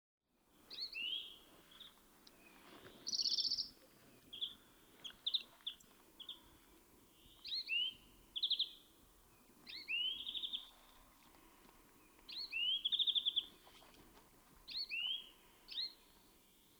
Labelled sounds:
European Greenfinch (Chloris chloris)
- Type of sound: song
- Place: Stange, Hedmark, Norway
- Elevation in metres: 150
- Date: 2018-03-25 05:42